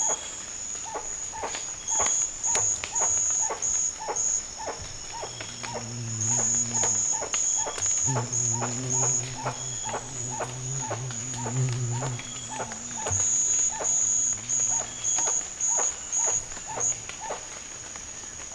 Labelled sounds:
Spix's Guan (Penelope jacquacu)
- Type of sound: call